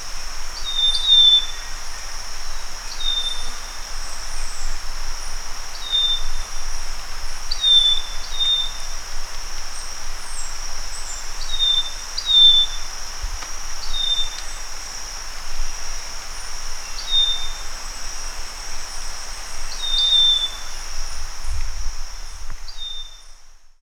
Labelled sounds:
Chestnut-breasted Chlorophonia (Chlorophonia pyrrhophrys)
- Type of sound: call